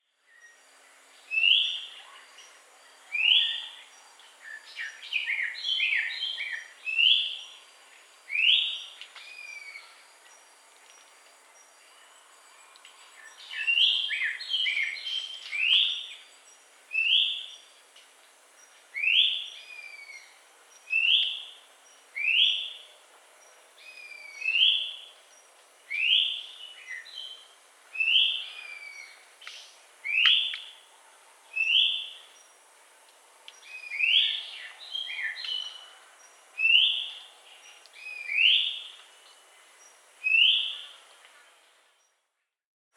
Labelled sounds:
Ferruginous Babbler (Pellorneum bicolor)
- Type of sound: song
- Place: Lower Kinabatangan River, Sabah, Borneo, Malaysia
- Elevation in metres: 20
- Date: 2015-07-22 08:30
- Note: Recorded in secondary rainforest